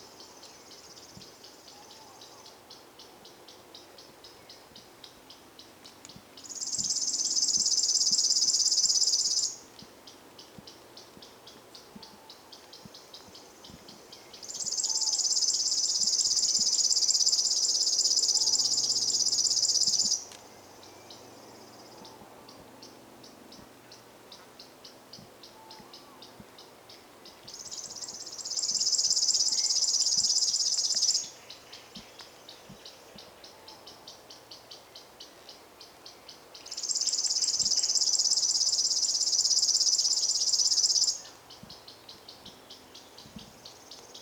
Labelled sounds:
River Warbler (Locustella fluviatilis)